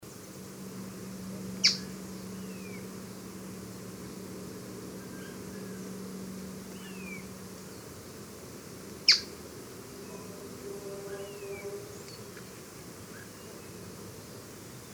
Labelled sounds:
Ash-colored Tapaculo (Myornis senilis)
- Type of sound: song
- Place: Pichincha: Pasochoa, Ecuador
- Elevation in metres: 3300
- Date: 1993-01-27 08:55